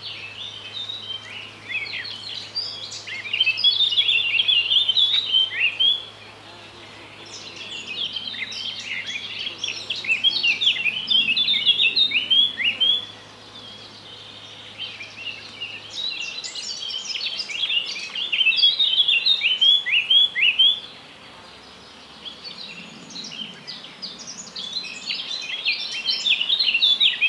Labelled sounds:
Eurasian Blackcap (Sylvia atricapilla)
- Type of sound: song